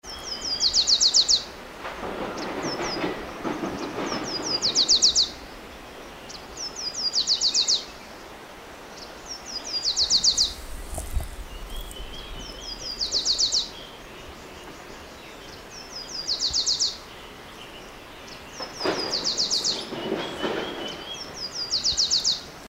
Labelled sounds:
Grey-breasted Prinia (Prinia hodgsonii)
- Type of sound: song
- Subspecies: rufula
- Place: Kosi River, near Dhangari, Uttarakhand, India
- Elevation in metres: 600
- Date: 2011-03-05
- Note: Near the Kosi River on a bank overlooking it, originally loaded as Purple Sunbird but I recalled it was a prinia, correct ID by Hannu Jannes